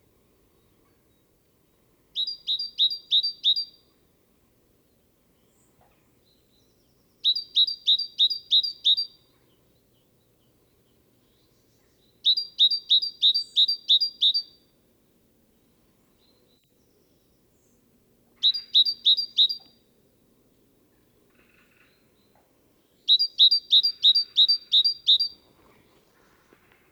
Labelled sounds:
Great Tit (Parus major)
- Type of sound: song